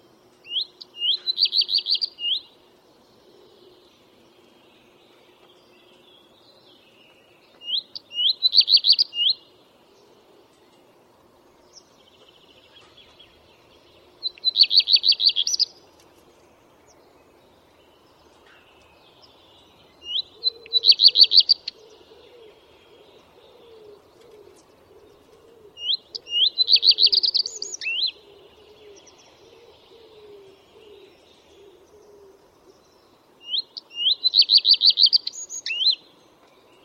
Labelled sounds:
Common Redstart (Phoenicurus phoenicurus)
- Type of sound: Song